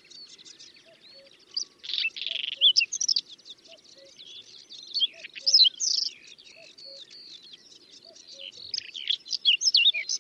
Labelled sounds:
Whinchat (Saxicola rubetra)
- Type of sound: song